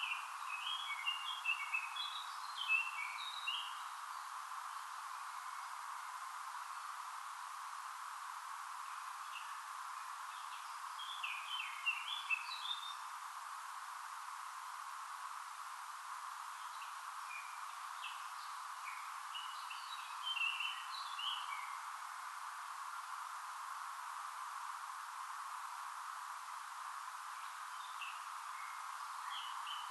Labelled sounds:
Eurasian Blackcap (Sylvia atricapilla)
- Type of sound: song